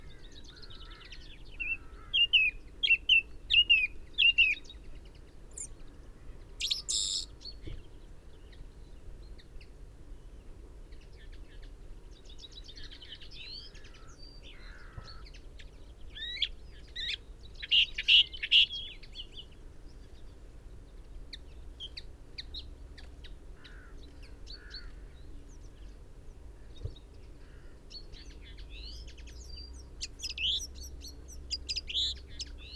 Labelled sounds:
Song Thrush (Turdus philomelos)
- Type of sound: song
- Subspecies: clarkei
- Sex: male
- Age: adult
- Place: Ryedale District (near Helperthorpe), North Yorkshire, England, United Kingdom
- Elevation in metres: 100
- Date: 2021-02-26 07:43